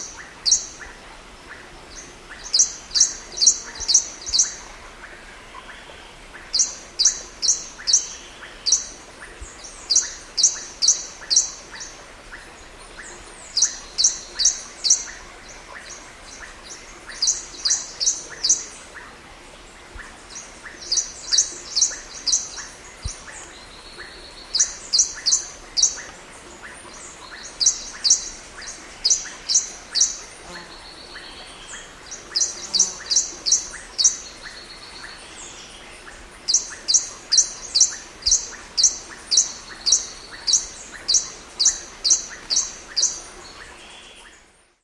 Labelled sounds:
Brown Violetear (Colibri delphinae)
- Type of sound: song